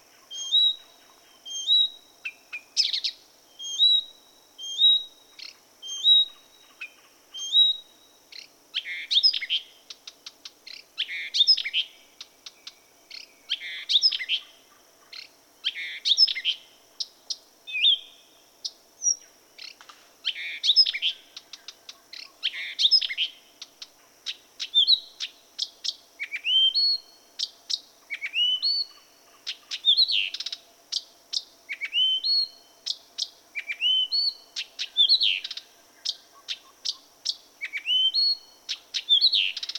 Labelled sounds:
Blyth's Reed Warbler (Acrocephalus dumetorum)